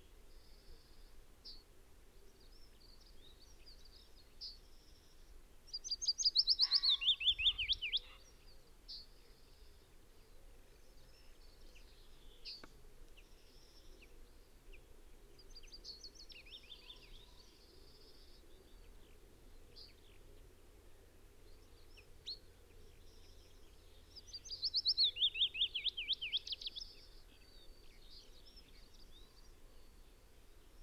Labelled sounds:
Willow Warbler (Phylloscopus trochilus)
- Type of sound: song